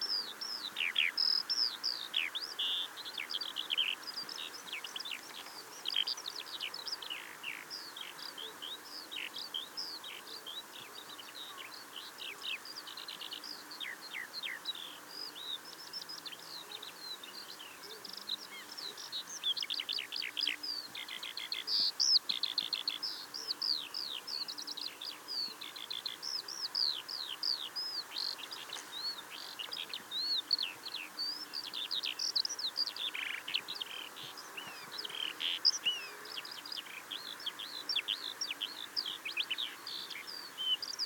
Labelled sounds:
Eurasian Skylark (Alauda arvensis)
- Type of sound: song